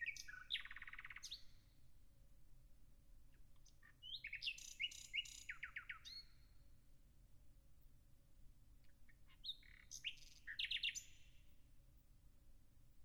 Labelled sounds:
Common Nightingale (Luscinia megarhynchos)
- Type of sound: song